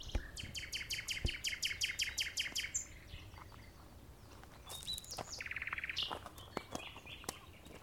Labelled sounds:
Common Nightingale (Luscinia megarhynchos)
- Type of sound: song
- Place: Pallars Jussà (near Talarn), Lleida, Catalunya, Spain
- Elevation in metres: 440
- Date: 2022-05-07 11:00